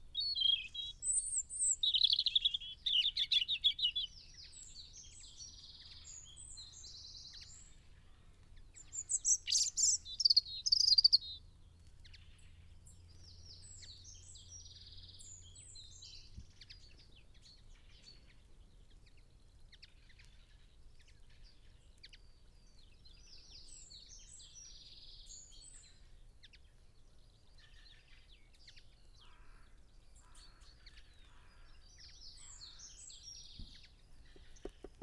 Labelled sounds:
European Robin (Erithacus rubecula)
- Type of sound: song